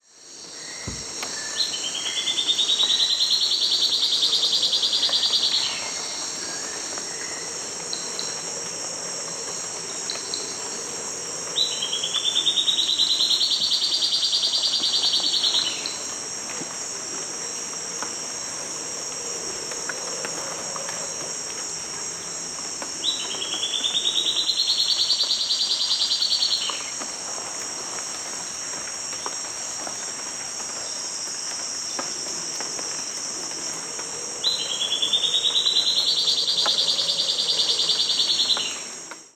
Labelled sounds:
Silvered Antbird (Sclateria naevia)
- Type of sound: song
- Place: Sacha Lodge, Sucumbios, Ecuador
- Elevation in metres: 240
- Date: 2019-01-23 16:58